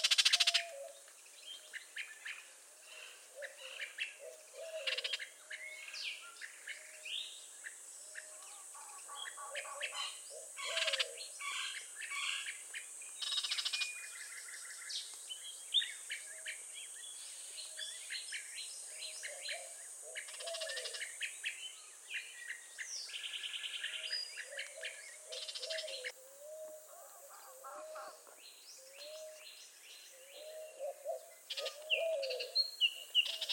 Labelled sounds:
Streak-backed Oriole (Icterus pustulatus)